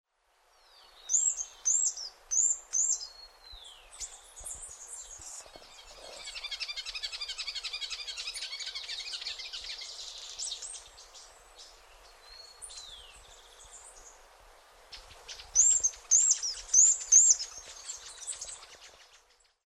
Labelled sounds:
Tawny-rumped Tyrannulet (Phyllomyias uropygialis)
- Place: Bogota, Quebrada la Vieja, Colombia
- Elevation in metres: 2900
- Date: 2002-12-12 07:00